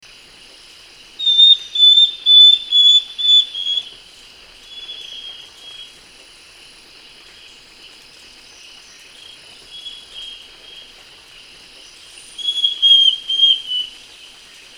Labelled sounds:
Cordillera Azul Antbird (Myrmoderus eowilsoni)
- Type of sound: song
- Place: Plataforma, San Martin, Peru
- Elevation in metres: 1600
- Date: 2016-10-10 08:30